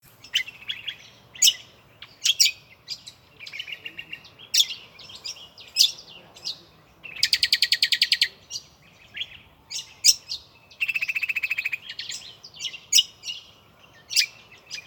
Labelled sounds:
Brown Honeyeater (Lichmera indistincta)
- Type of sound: dawn song
- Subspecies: indistincta
- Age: adult
- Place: Nightcliff, Darwin Municipality, Northern Territory, Australia
- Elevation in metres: 10
- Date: 2021-07-04 06:33